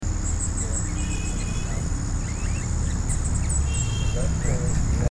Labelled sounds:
Pygmy Hanging Parrot (Loriculus exilis)
- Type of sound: call
- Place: Tapakolintang, Sulawesi (near Kotamobagu/Dumoge Bone), Indonesia
- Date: 2011-08-15 09:40